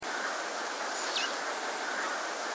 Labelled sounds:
Pallas's Leaf Warbler (Phylloscopus proregulus)
- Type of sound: call
- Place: Schiermonnikoog, Schiermonnikoog, Friesland, Netherlands
- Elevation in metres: 0
- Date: 2012-10-28 09:30